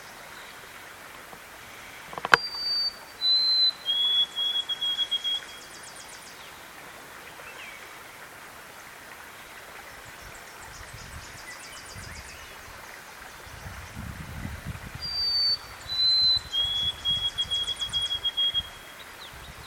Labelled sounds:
White-throated Sparrow (Zonotrichia albicollis)
- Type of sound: song
- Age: adult
- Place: Road 2182, Nicolet National Forest (north of Argonne), Wisconsin, United States
- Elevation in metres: 500
- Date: 2022-05-17 08:18
- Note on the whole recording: Bird singing from dense cover in mixed woodland and bog